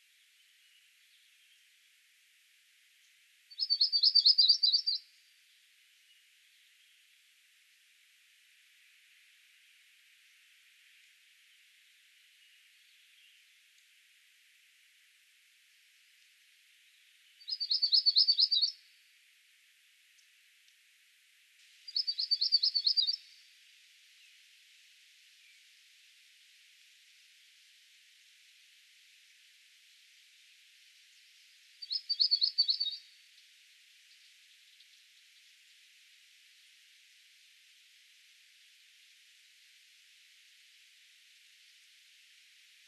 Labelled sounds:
Audubon's Warbler (Setophaga auduboni)
- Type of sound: song